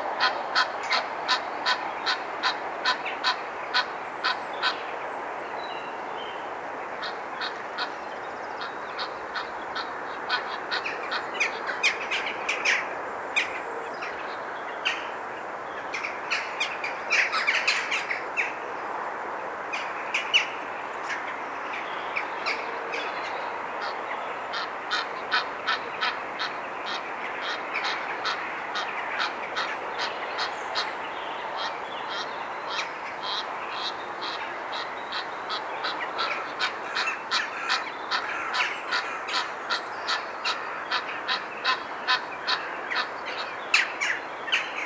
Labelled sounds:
Egyptian Goose (Alopochen aegyptiaca)